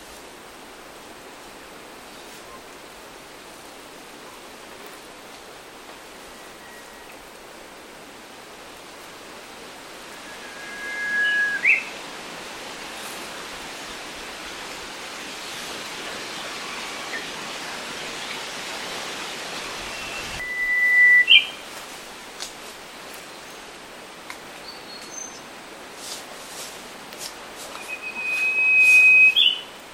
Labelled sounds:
Tanimbar Bush Warbler (Horornis carolinae)
- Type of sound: song
- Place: Yamdena, West Maluku Tenggara, Maluku, Indonesia
- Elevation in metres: 90
- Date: 2014-10-21 15:30